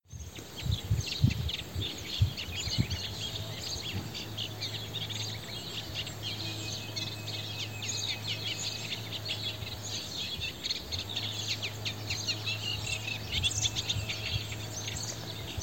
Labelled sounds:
Melodious Warbler (Hippolais polyglotta)
- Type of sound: song
- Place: Cuenca Alta del Manzanares (near Miraflores de la Sierra), Madrid, Community of Madrid, Spain
- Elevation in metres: 1000
- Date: 2020-05-20 9:59